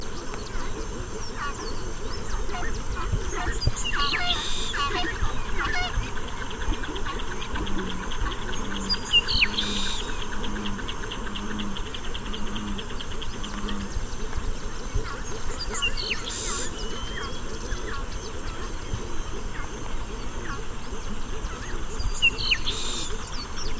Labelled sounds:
Horned Screamer (Anhima cornuta)
- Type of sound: call
- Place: La Lagartera, Near Puerto Inca, Naranjal, Guayas, Ecuador
- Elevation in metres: 20
- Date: 2020-02-12 18:38